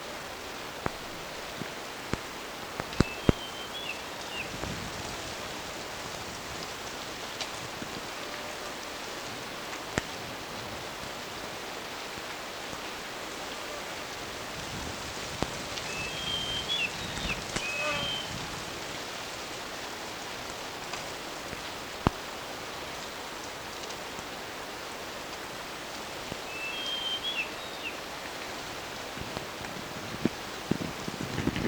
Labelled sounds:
Forest Rock Thrush (Monticola sharpei)
- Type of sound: song